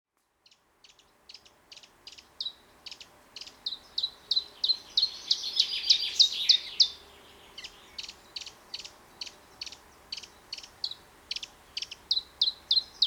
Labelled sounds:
Iberian Chiffchaff (Phylloscopus ibericus)
- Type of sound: song
- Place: Tværsted Søerne, Bindslev, Hjørring Municipality, North Denmark Region, Denmark
- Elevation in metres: 10
- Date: 2018-05-27 12:30
- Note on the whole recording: A very rare visitor here. ID also by DNA. Skagen Bird Observtory mist-netted the bird 17. May 2018 and samples of fethers sent to Professor J. Martin Collinson from Universitety of Aberdeen: “Good news on your Iberian Chiffhcaff, Skagen Bird Obs, May 2018. It’s cytb sequence (we got 960 bp) is an excellent match for ibericus (2-10 bp different from 5 published ibericus sequences) and at least 40 bases different from all other chiffchaff taxa (collybita, sindianus, canariensis – multiple samples). So we can say with confidence that your bird is an Iberian Chiffchaff, at least down its maternal line.” The bird had a full song with ending charasteristic 'rolling' notes only i 5% of the prases. On this day of recording in the end of june the 'rolling'-note ending was not heard